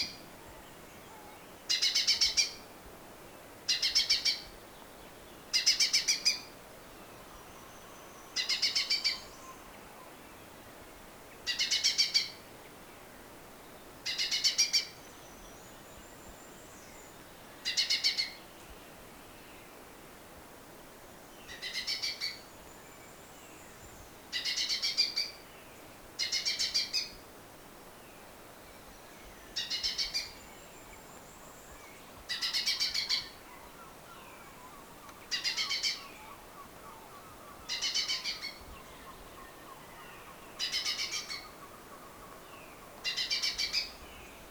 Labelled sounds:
Common Chaffinch (Fringilla coelebs)
- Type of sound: call